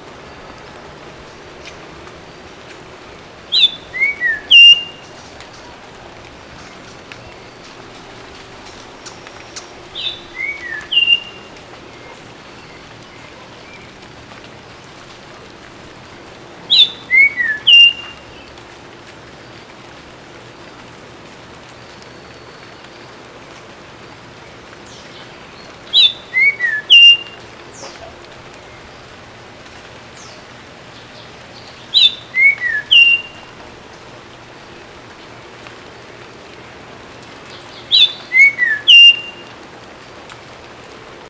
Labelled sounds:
Cinnamon-bellied Saltator (Saltator grandis)
- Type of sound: song